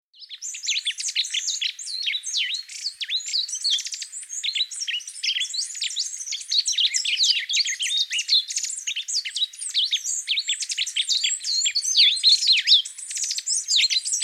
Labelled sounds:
Pale-naped Brushfinch (Atlapetes pallidinucha)
- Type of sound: song
- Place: Onzaga road near Soata, Boyaca, Colombia
- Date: 2010-01-07 06:30